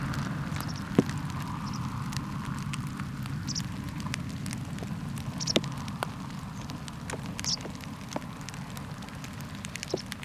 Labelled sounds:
White Wagtail (Motacilla alba)
- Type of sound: call, flight call, raspy call
- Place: Eastern Region, Iceland
- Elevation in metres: 440
- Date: 2018-08-02 09:00